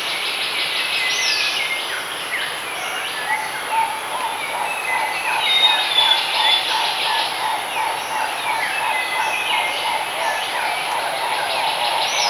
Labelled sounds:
Swynnerton's Robin (Swynnertonia swynnertoni)
- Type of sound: song